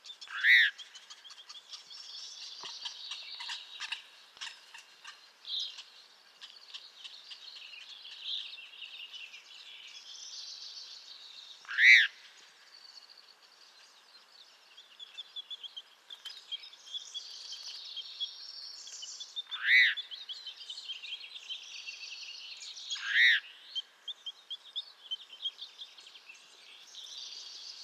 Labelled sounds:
Cassin's Kingbird (Tyrannus vociferans)
- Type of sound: call